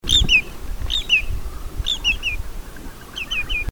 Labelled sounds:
Common Redshank (Tringa totanus)
- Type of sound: flight call
- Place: saldi pond, India
- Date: 2012-01-10